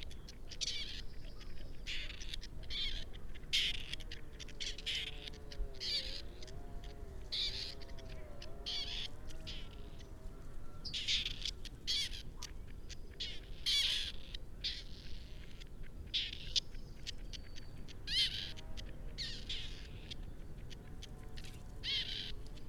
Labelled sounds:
Grey Partridge (Perdix perdix)